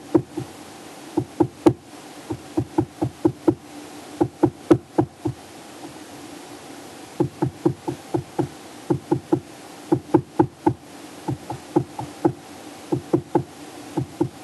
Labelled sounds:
Black Woodpecker (Dryocopus martius)
- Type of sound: drumming